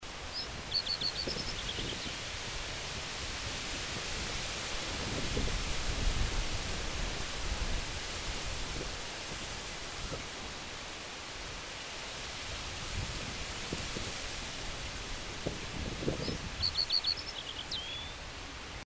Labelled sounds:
Common Reed Bunting (Emberiza schoeniclus)
- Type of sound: song
- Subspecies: witherbyi
- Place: Embassament d'Utxesa-Secà, Segrià, Catalunya, Spain
- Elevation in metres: 150
- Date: 2009-06-06 20:38
- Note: a male singing in the middle of reedbed